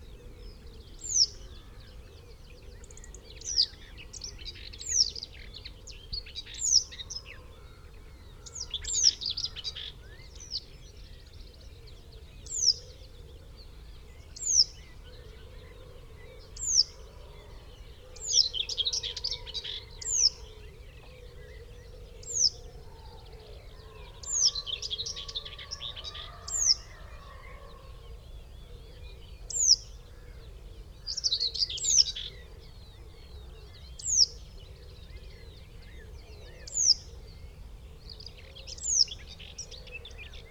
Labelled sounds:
Western Yellow Wagtail (Motacilla flava)
- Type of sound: call